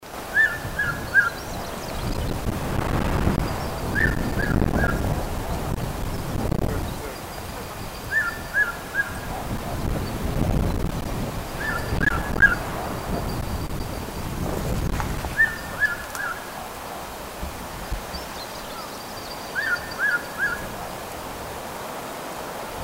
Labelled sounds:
Running Coua (Coua cursor)
- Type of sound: song
- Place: Parc Mosa, Ifaty, Toliara, Madagascar
- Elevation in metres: 20
- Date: 2013-11-13 10:30